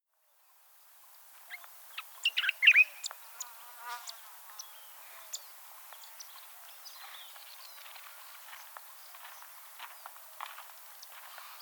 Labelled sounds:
Somali Bulbul (Pycnonotus somaliensis)
- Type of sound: song
- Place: Arta Region; 5.5 km SW Balbala, Ambouli River, Djibouti
- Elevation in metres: 70
- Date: 2014-05-09